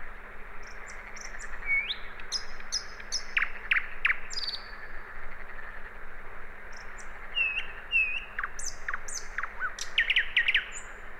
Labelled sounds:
Thrush Nightingale (Luscinia luscinia)
- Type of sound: song